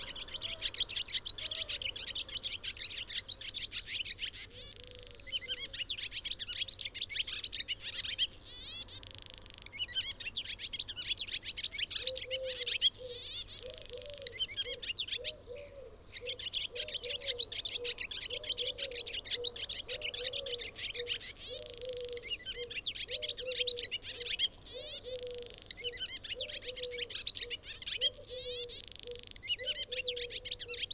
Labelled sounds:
Barn Swallow (Hirundo rustica)
- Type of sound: song
- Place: Ryedale District (near Helperthorpe), North Yorkshire, England, United Kingdom
- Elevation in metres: 80
- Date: 2014-08-04 05:57